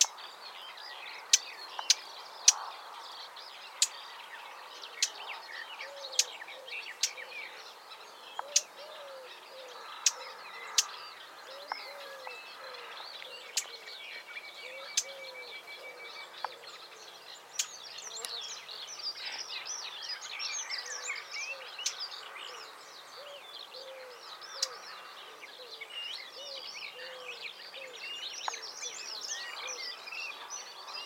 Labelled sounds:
Common Whitethroat (Curruca communis)
- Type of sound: call